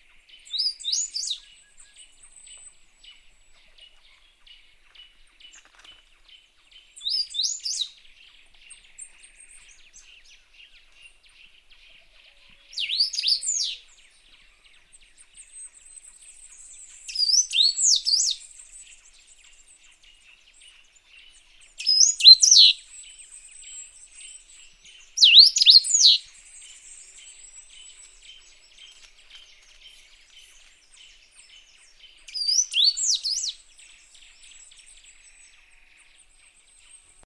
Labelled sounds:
Tricolored Brushfinch (Atlapetes tricolor)
- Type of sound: song